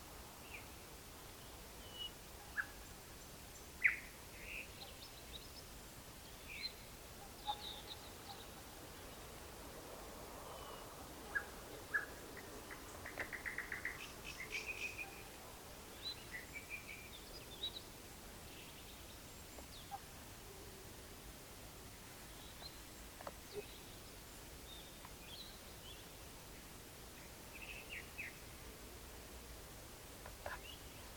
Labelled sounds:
Thrush Nightingale (Luscinia luscinia)
- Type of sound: song